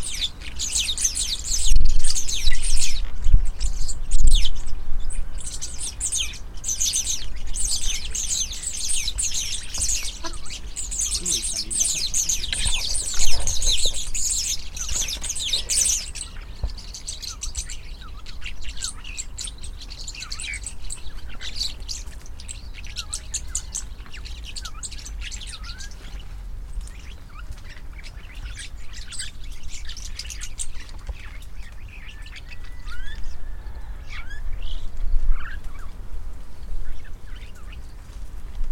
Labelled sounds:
Rosy Starling (Pastor roseus)
- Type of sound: song